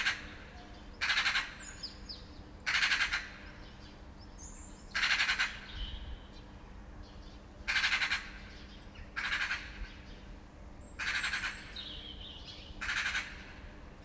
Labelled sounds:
Eurasian Magpie (Pica pica)
- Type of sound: alarm call